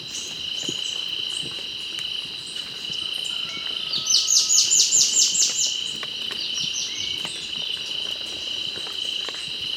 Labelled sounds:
Rufescent Antshrike (Thamnistes rufescens)
- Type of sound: song
- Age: adult
- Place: Plataforma, San Martin, Peru
- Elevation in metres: 1600
- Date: 2022-11-10 06:00